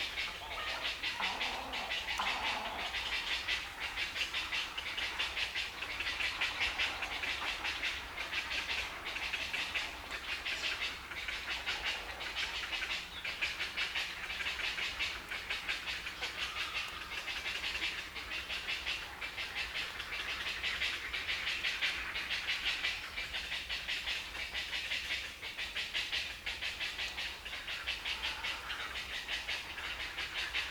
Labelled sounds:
Grey Heron (Ardea cinerea)